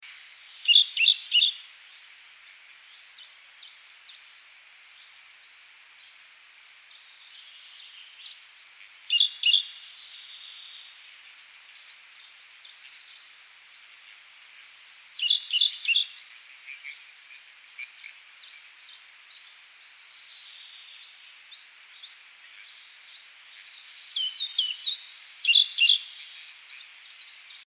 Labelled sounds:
European Pied Flycatcher (Ficedula hypoleuca)
- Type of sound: song
- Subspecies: iberiae
- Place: El Barco de Ávila - Piedrahíta (Alto Tormes y Valle del Corneja) (near Hoyos del Espino), Ávila, Castilla y León, Spain
- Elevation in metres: 1400
- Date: 2017-04-30 11:00